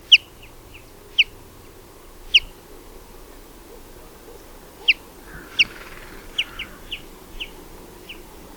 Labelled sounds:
Common Chaffinch (Fringilla coelebs)
- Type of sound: flight call
- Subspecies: coelebs
- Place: Petäjävesi, Piesalankylä, Central Finland, Finland
- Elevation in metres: 120
- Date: 2012-04-16 07:00